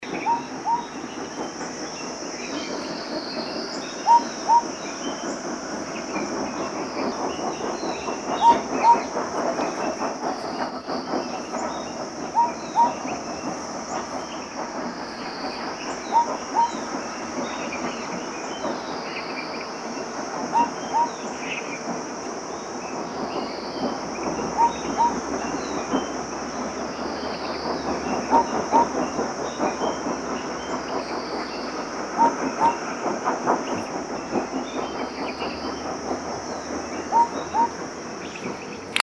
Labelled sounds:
White-browed Scimitar Babbler (Pomatorhinus schisticeps)
- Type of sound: song
- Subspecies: schisticeps
- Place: Road above Kungarapten, Bhutan
- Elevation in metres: 1900
- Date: 2012-11-10 10:30
- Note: Two birds moving along the edge of the road in heavy bush and tree cover